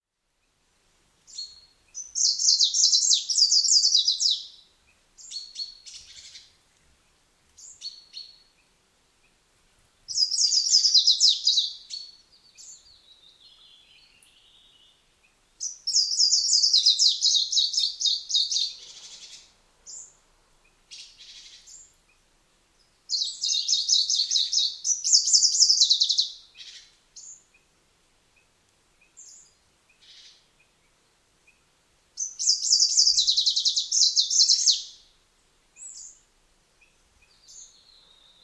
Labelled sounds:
Greenish Warbler (Phylloscopus trochiloides)
- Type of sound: song
- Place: Karlsvik, Obbola, Västerbottens län, Sweden
- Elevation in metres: 0
- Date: 2020-07-09 16:30